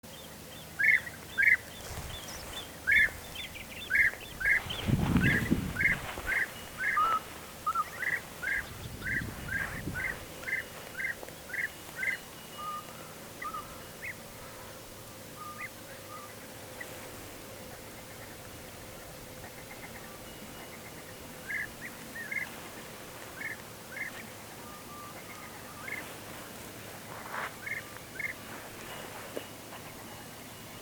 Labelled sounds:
European Bee-eater (Merops apiaster)
- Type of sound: flight call
- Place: Shieli District, Kyzylorda Province, Kazakhstan
- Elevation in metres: 140
- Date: 2014-05-02 07:00